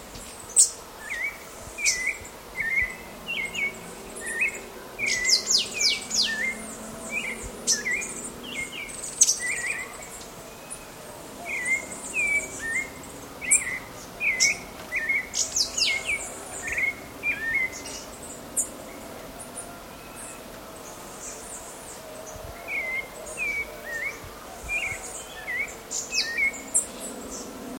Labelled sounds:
Pale-vented Thrush (Turdus obsoletus)
- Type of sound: song